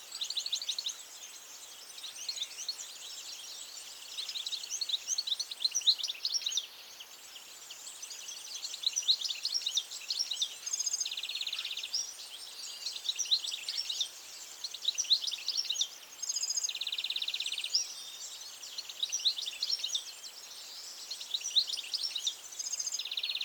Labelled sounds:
European Goldfinch (Carduelis carduelis)
- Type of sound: song